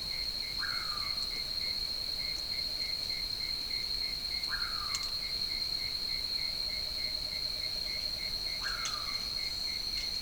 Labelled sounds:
Ocellated Poorwill (Nyctiphrynus ocellatus)
- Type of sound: song